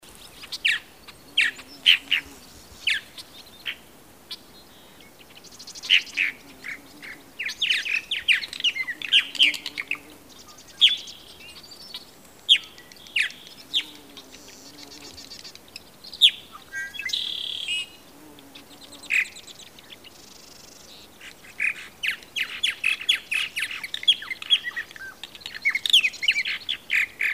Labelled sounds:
Purple Martin (Progne subis)
- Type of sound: bees, call, red-winged blackbird, song
- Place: Stanwood, Snohomish County, Washington, United States
- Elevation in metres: 0
- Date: 2018-05-24 17:00
- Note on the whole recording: seen in bird houses at end of boe road, 8 total used Zoom H4N with wind screen for recording, both males and females interacting